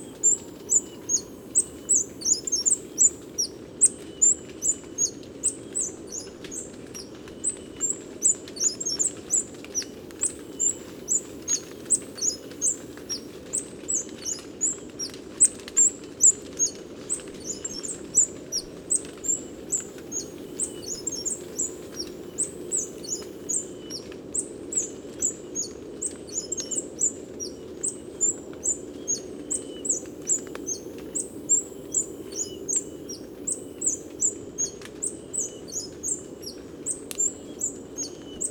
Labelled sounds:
Stripe-throated Hermit (Phaethornis striigularis)
- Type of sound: song